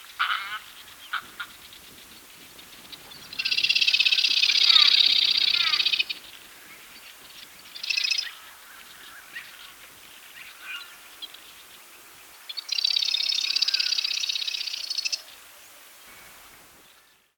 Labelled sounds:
Australasian Grebe (Tachybaptus novaehollandiae)
- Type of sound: call